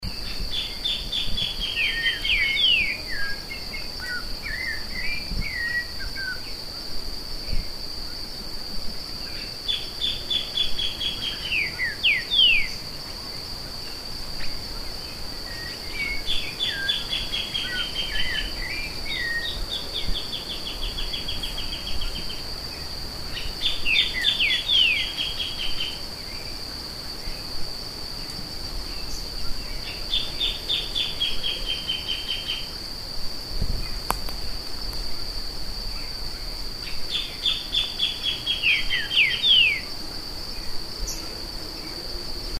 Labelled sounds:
Greater Thornbird (Phacellodomus ruber)
- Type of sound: song
- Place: Estancia La Sirena, Ruta 40 y 42, San Martin, Corrientes, Argentina
- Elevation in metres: 50
- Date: 2011-11-27